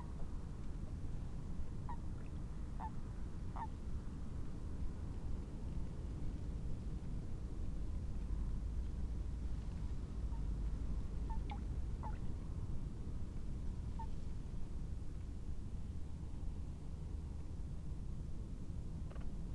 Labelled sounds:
Common Toad (Bufo bufo)
- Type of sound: advertisement call